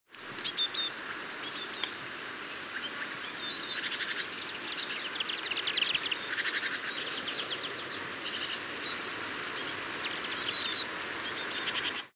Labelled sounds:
Cinereous Tit (Parus cinereus)